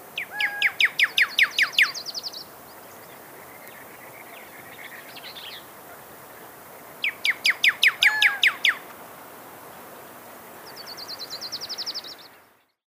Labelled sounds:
Pyrrhuloxia (Cardinalis sinuatus)